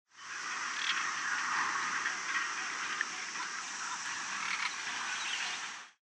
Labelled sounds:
Andaman Teal (Anas albogularis)
- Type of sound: call
- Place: Road to Chidya Tapu, South Andaman County, Andaman and Nicobar Islands, India
- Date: 2017-04-25 10:15
- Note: Call of three birds in flight